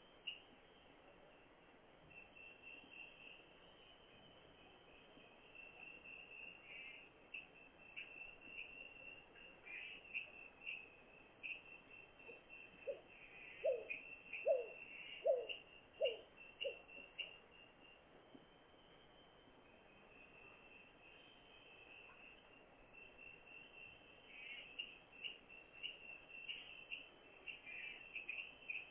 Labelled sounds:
Mottled Owl (Strix virgata)
- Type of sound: song